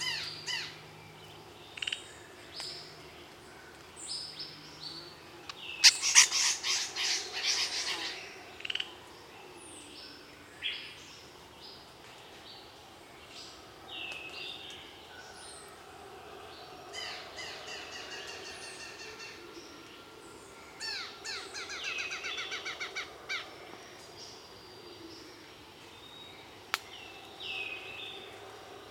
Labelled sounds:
Grey-hooded Flycatcher (Mionectes rufiventris)